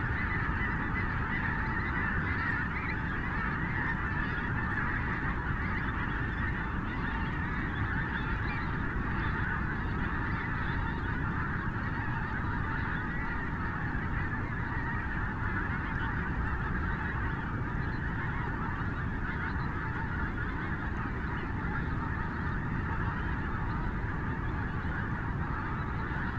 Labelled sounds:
Pink-footed Goose (Anser brachyrhynchus)